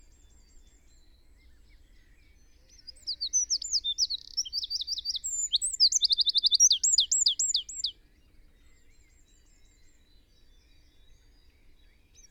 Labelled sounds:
Eurasian Wren (Troglodytes troglodytes)
- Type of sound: song
- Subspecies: troglodytes
- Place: Ryedale District, (near Helperthorpe), North Yorkshire, England, United Kingdom
- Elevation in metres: 80
- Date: 2019-04-16 05:24